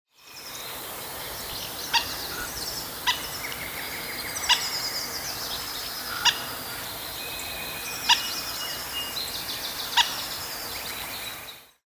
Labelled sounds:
Cooper's Hawk (Accipiter cooperii)
- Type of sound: call
- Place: Bird and Butterfly Garden, Tijuana River Valley Regional Park, San Diego Co, California, United States
- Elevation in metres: 10
- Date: 2019-06-16 08:50